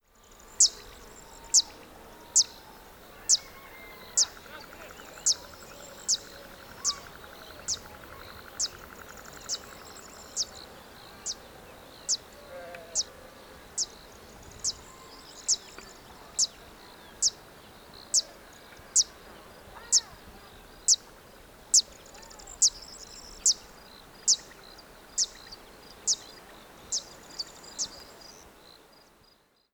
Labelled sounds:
Zitting Cisticola (Cisticola juncidis)
- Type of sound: song
- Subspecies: cisticola
- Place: Hammam Bourguiba, Ain Draham, Jendouba, Tunisia
- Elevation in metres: 170
- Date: 2015-05-14 08:30
- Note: Singing in flight